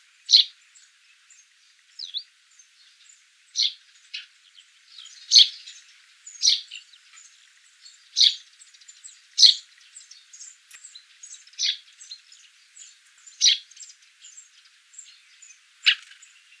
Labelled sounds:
Eurasian Tree Sparrow (Passer montanus)
- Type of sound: call, flight call
- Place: Tadten, Neusiedl am See, Burgenland, Austria
- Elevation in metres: 110
- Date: 2019-06-21 08:30